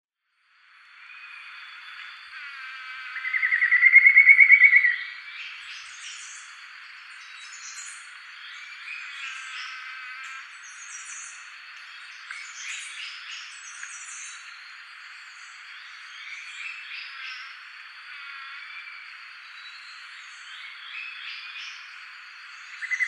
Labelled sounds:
Rusty-breasted Antpitta (Grallaricula ferrugineipectus)
- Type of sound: song
- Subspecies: ferrugineipectus
- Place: Santa Marta Lorenzo road, Magdalena, Colombia
- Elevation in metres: 500
- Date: 1994-01-03 06:30
- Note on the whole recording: ID certainty 100%. (Archiv. tape 24 side B track 25 seq. A)